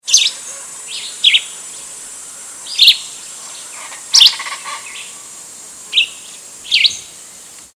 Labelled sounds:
Yellow-green Vireo (Vireo flavoviridis)
- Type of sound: call
- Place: Mexico Estacion biologica de Chamela, Jalisco, Mexico
- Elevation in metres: 55
- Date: 2011-05-31 8:45